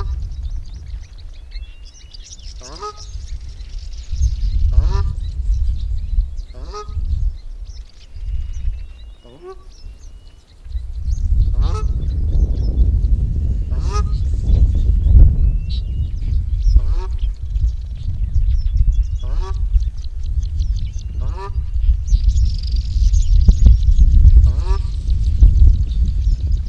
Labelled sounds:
South African Shelduck (Tadorna cana)
- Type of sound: call